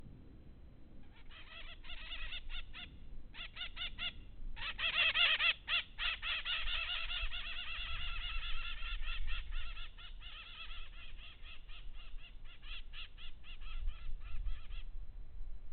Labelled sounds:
White-eyed Parakeet (Psittacara leucophthalmus)
- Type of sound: call
- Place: Parque Nacional Serra da Canastra, São Roque de Minas, MG, Brazil
- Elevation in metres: 1100
- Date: 2016-12-23 05:00
- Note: Recorder: Songmeter SM2+ / Microphone: SMX-II. Data used in the recorder's undergraduate thesis. Universidade Federal do Rio Grande do Norte, Brazil. Part of the sound collection of the Laboratory of Bioacoustics (LaB), UFRN, Brazil